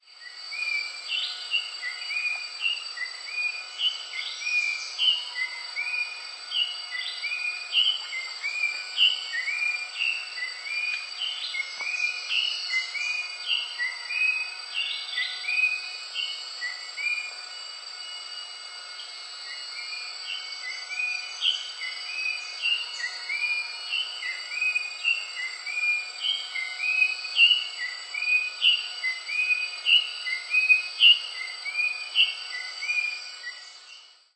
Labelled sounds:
Grey-breasted Babbler (Malacopteron albogulare)
- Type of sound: song
- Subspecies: albogulare
- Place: Panti Bird Sanctuary, Johor, Malaysia
- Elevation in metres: 10
- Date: 2013-08-16 09:30